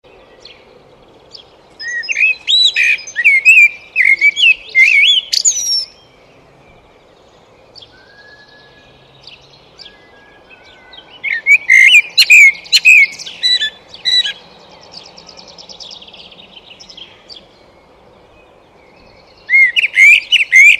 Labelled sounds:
Common Blackbird (Turdus merula)
- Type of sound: song
- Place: Iseo, Provincia di Brescia, Lombardia, Italy
- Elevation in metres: 190
- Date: 2016-04-02 19:35